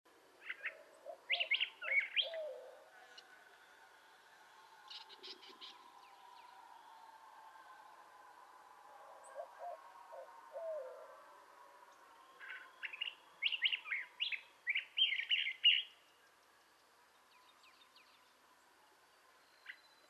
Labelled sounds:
Curve-billed Thrasher (Toxostoma curvirostre)
- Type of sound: song
- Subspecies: celsum
- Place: Rodeo, Hidalgo County, New Mexico, United States
- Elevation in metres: 1200
- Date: 2014-08-27 07:19
- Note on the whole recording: singing softly from inside a thicket; I walked closer a couple of times; song at 7:05 sounds rather mimetic/Mockingbird like